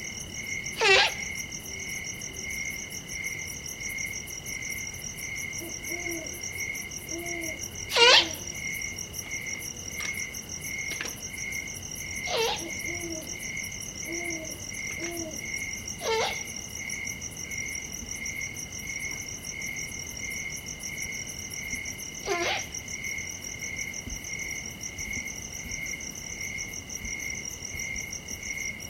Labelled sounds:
Great Horned Owl (Bubo virginianus)
- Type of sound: call